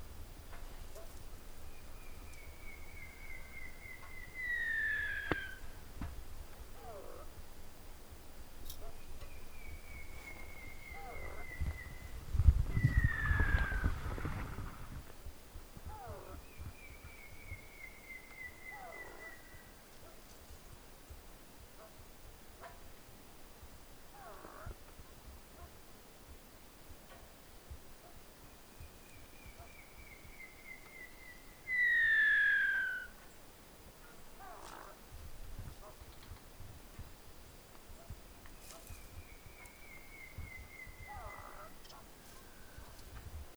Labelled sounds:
Montezuma Quail (Cyrtonyx montezumae)